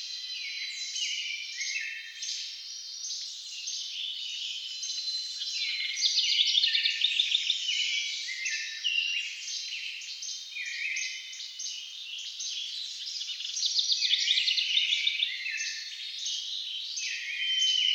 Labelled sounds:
House Wren (Troglodytes aedon)
- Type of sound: song